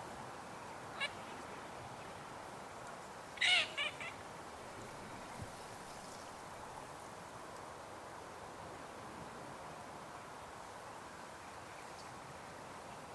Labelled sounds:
Eurasian Teal (Anas crecca)
- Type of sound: call